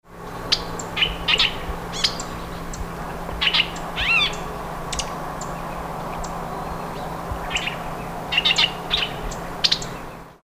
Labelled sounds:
Variable Oriole (Icterus pyrrhopterus)
- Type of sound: song
- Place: PN San Rafael-Hostettler, Itapua, Paraguay
- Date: 2000-07-25